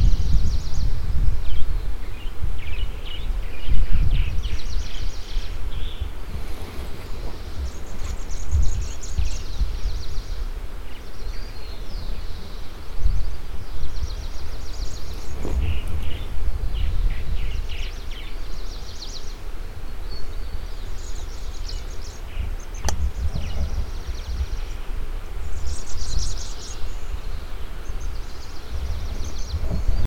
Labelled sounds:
Greater Yellow Finch (Sicalis auriventris)
- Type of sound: song